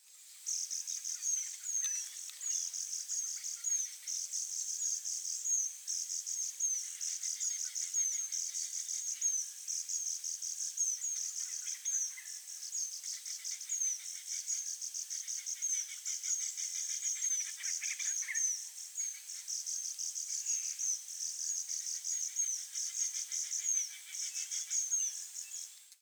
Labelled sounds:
Black-crowned Waxbill (Estrilda nonnula)
- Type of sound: begging call, call
- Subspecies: nonnula
- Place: Mont Kala area, Nkong, Central, Cameroon
- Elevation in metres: 800
- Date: 2014-08-30 12:00